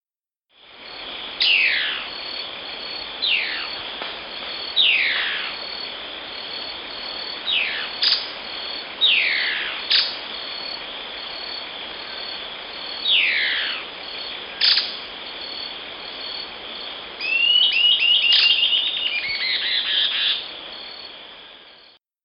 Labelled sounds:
Rufous-throated Antbird (Gymnopithys rufigula)
- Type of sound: call, song
- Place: BDFFP, Amazonas state, Brazil
- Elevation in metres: 110